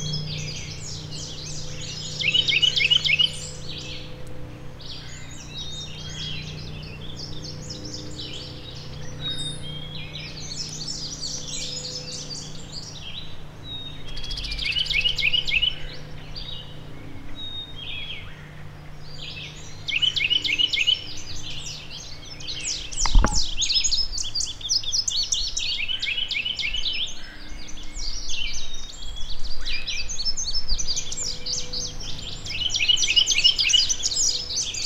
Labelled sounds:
Carolina Wren (Thryothorus ludovicianus)
- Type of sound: song